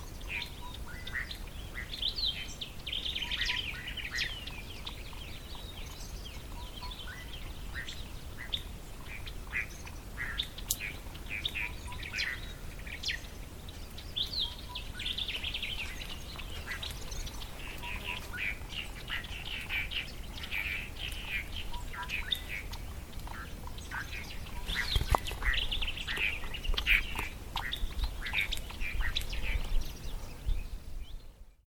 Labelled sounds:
Chinspot Batis (Batis molitor)
- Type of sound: call